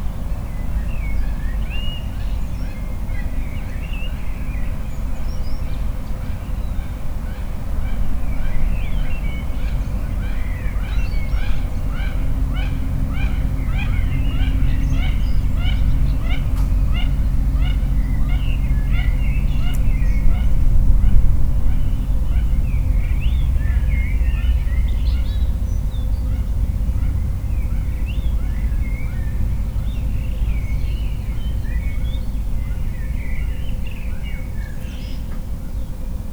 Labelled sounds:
Mandarin Duck (Aix galericulata)
- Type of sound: flight call
- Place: Dziki Park Angielski na Gocławiu (near Warszawa), Warszawa, Mazowieckie, Poland
- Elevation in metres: 80
- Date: 2024-03-13 05:00
- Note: Night recording, town park